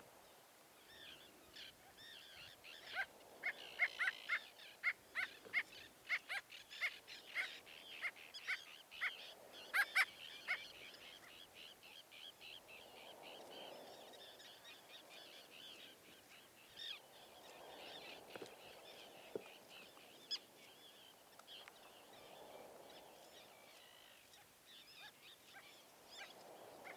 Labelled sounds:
Bridled Tern (Onychoprion anaethetus)
- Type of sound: flight call